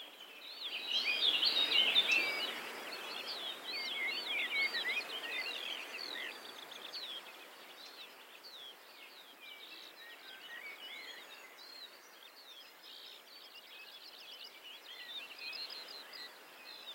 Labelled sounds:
Eurasian Skylark (Alauda arvensis)
- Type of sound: song